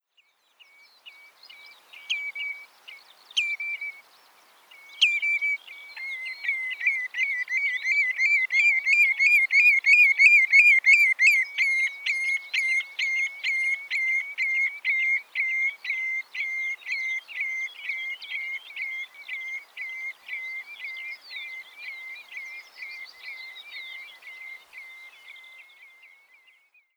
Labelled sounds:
Common Redshank (Tringa totanus)
- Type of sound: alarm call, flight call, song
- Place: Saardu, Haapsalu City, Lääne maakond, Estonia
- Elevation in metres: 0
- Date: 2021-05-18 06:30